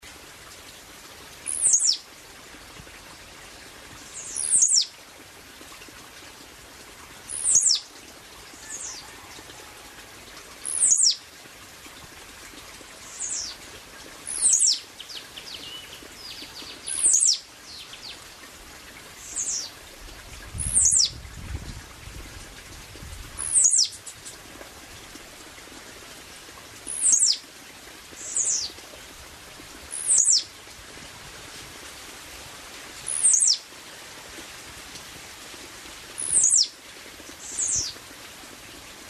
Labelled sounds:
Blue-black Grassquit (Volatinia jacarina)
- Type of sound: song
- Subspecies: peruviensis
- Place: Malacatos, Loja, Ecuador
- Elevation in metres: 1500
- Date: 2013-07-11 10:30
- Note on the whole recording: Fairly common bird in farmlands of this interandean dry forest valley